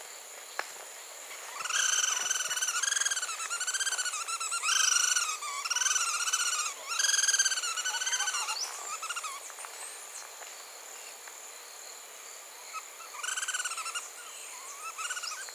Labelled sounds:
Apical Flycatcher (Myiarchus apicalis)
- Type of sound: call
- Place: Mana Dulce, Cundinamarca, Colombia
- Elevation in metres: 380
- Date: 2020-03-20 17:30
- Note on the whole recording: natural calls of two birds